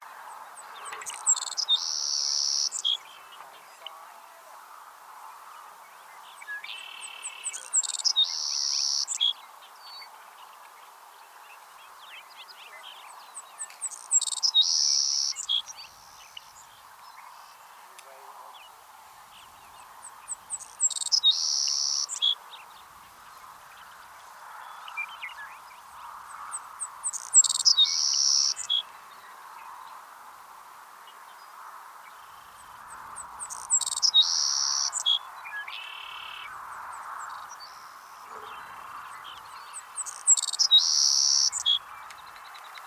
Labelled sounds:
Savannah Sparrow (Passerculus sandwichensis)
- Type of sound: song
- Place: Carpenter Ranch, Routt County, Colorado, United States
- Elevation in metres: 2000
- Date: 2017-06-03 10:40
- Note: Natural vocalization from a wet native grass field